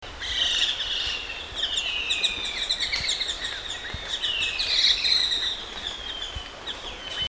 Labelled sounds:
White-throated Laughingthrush (Pterorhinus albogularis)
- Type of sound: call
- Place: Sat Tal, Naini Tal area, Uttarakhand, India
- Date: 2011-01-29
- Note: Typical feeding flock in a garden